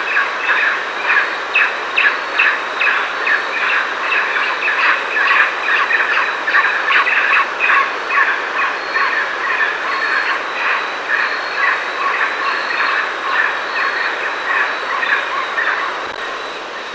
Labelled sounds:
Scaly-naped Amazon (Amazona mercenarius)
- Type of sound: alarm call